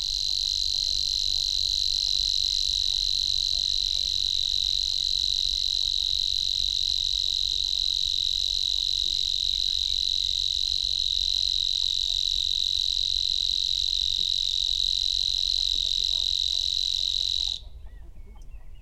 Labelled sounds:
Savi's Warbler (Locustella luscinioides)
- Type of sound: song